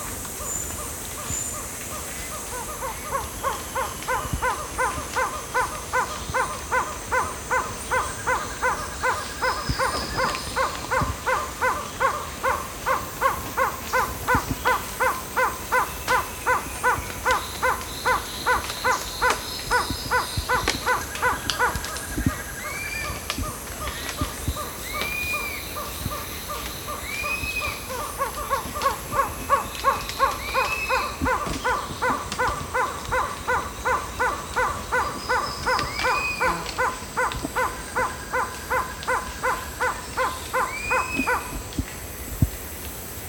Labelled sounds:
Slaty-tailed Trogon (Trogon massena)
- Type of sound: song
- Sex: male
- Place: Pipeline Road, Soberania NP, Panama
- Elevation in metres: 40
- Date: 2022-03-12 09:25